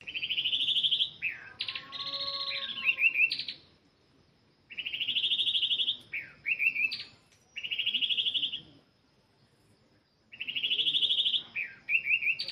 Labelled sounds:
Grey-capped Warbler (Eminia lepida)
- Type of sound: song
- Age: adult
- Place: Kaputir (near Katilu), Kainuk, Turkana County, Kenya
- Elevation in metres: 700
- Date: 2023-03-01 18:44